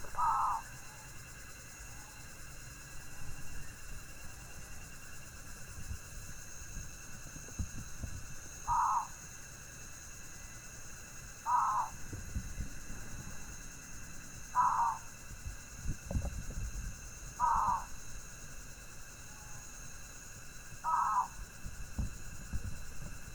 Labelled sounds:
Keel-billed Motmot (Electron carinatum)
- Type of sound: call